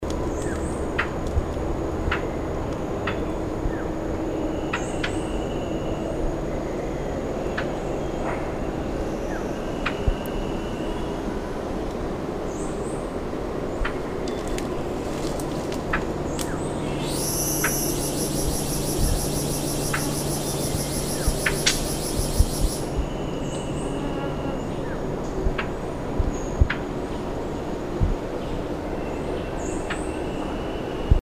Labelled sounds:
Black-bellied Gnateater (Conopophaga melanogaster)
- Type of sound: call
- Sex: male
- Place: Parauapebas, Para, Brazil
- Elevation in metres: 650
- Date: 2012-03-03 09:00